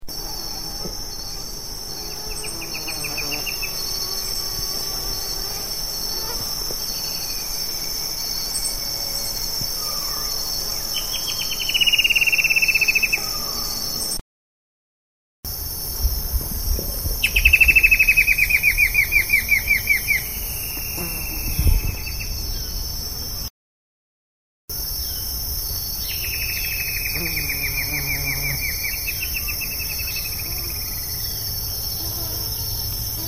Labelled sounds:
Straight-billed Woodcreeper (Dendroplex picus)
- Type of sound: call, song
- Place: Botanical garden of Santa Cruz, Santa Cruz, Bolivia
- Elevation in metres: 350
- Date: 1994-02-26 6:00
- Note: Several birds.Consists of three parts, all taped within a three minute period at dawn